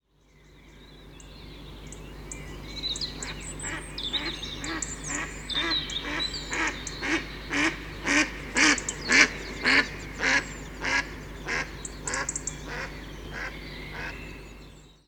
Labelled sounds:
Mallard (Anas platyrhynchos)
- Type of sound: call
- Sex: female
- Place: Nävekvarn, Nyköping Municipality, Södermanlands län, Sweden
- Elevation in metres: 40
- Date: 2021-05-01 03:57